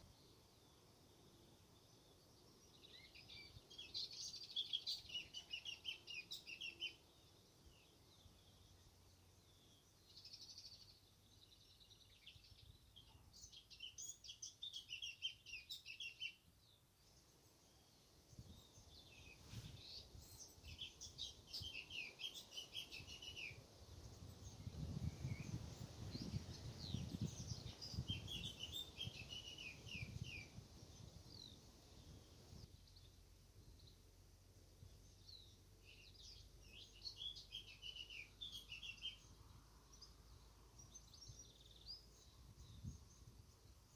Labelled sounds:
Eurasian Blackcap (Sylvia atricapilla)
- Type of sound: song